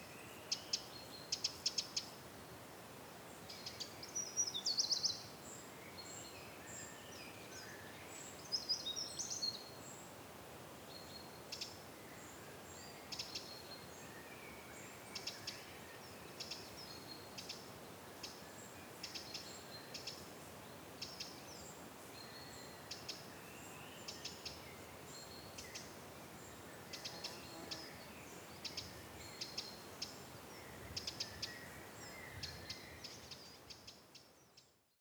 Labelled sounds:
Eurasian Wren (Troglodytes troglodytes)